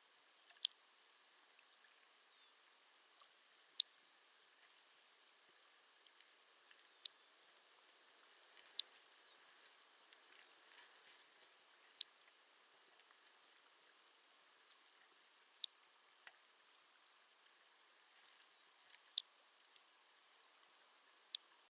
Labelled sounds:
Savannah Sparrow (Passerculus sandwichensis)
- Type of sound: call